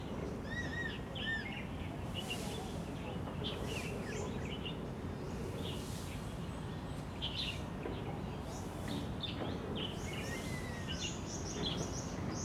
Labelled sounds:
Crested Serpent Eagle (Spilornis cheela)
- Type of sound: call, flight call
- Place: Luhuitou Park, Sanya, Hainan, China
- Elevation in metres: 90
- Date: 2023-02-13 10:00